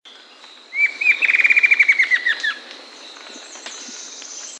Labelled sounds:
Rufous-margined Antwren (Herpsilochmus rufimarginatus)
- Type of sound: song
- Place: Reserva Sooretama, Espirito Santo, Brazil
- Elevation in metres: 80
- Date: 2004-09-10 00:00